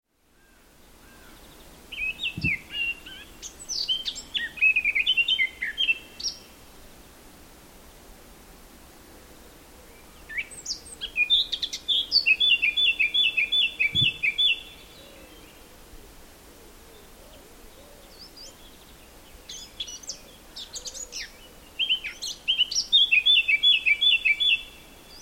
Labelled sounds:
Eurasian Blackcap (Sylvia atricapilla)
- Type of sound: song
- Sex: male
- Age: adult
- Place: Lagoíña do Carreirón, Illa de Arousa, Pontevedra, Galicia, Spain
- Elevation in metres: 10
- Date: 2021-07-25 09:30